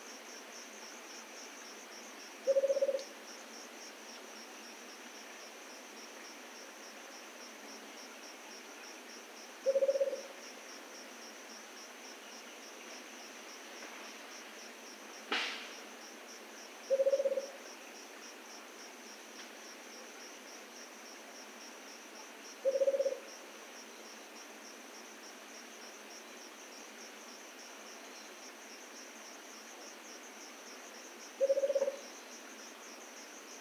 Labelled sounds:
Rufous-capped Motmot (Baryphthengus ruficapillus)
- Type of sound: song